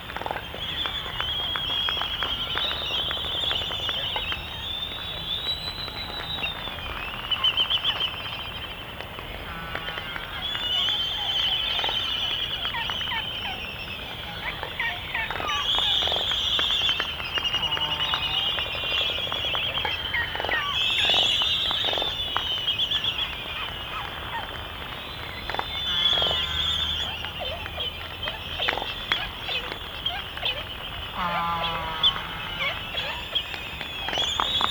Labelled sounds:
Laysan Albatross (Phoebastria immutabilis)
- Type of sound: call